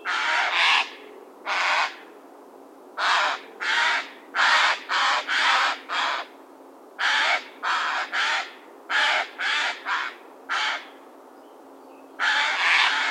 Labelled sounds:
Eurasian Jay (Garrulus glandarius)
- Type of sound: call